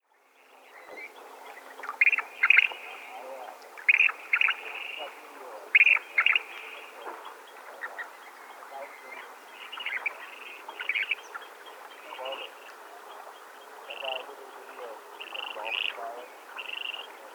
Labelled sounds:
Western Grebe (Aechmophorus occidentalis)
- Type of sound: song
- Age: adult
- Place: Santa Margarita Lake, San Luis Obispo, California, United States
- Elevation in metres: 400
- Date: 2020-01-26 10:44
- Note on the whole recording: Both Western and Clark's Grebes. Western Krik-kreek (2 noted grate, 2nd note higher): 3 in a row at 0:02.0 , and at 2:39.0 . Clark's Kreeek (one note, slightly rising grate) at 0:13.5 , 2:25.0. Unknown to me at 1:07.5, and possibly both at 3:18.0 overlapping. American Coots at 2:02.0 Reservoir/Lake habitat, 150 to 200 feet away in middle of lake. Fisherman and fisherwoman heard talking, and boat. Recorded with PMD 661 Marantz, Sennheiser ME62 Omni mic in 24 inch Roche Parabola